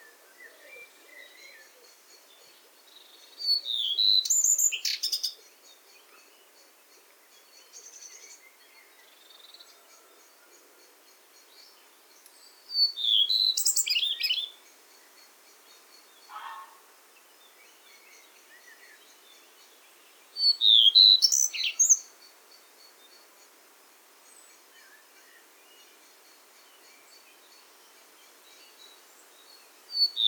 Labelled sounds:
Common Redstart (Phoenicurus phoenicurus)
- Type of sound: song